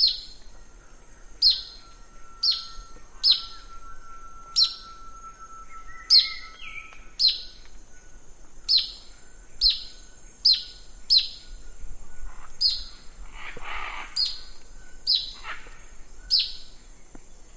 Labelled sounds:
Black-faced Antbird (Myrmoborus myotherinus)
- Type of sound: call